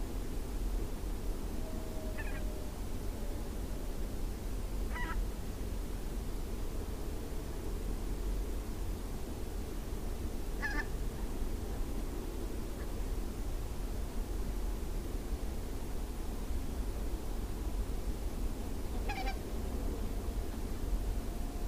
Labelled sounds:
Greylag Goose (Anser anser)
- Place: Strandcamping Groede, camping in Zeeland direct aan zee (near Groede), Sluis, Zeeland, Netherlands
- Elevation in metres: 0
- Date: 2020-10-17 23:07